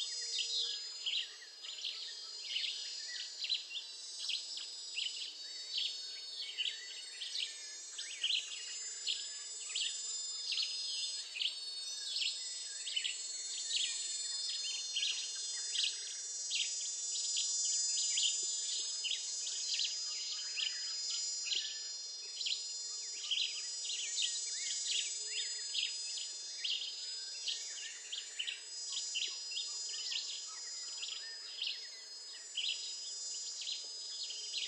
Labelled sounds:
Yellow-green Vireo (Vireo flavoviridis)
- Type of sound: song